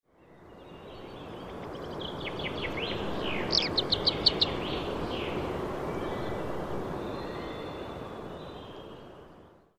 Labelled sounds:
Tawny Pipit (Anthus campestris)
- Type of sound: call
- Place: Viernheimer Heide, Germany
- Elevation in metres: 97
- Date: 2011-04-21 14:30
- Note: male giving some call notes in a row from the top of a post